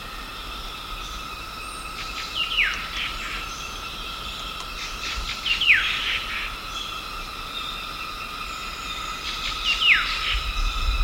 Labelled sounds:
Ashy Woodpecker (Mulleripicus fulvus)
- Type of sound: call